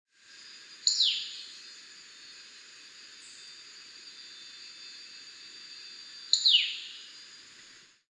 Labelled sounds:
Golden-headed Manakin (Ceratopipra erythrocephala)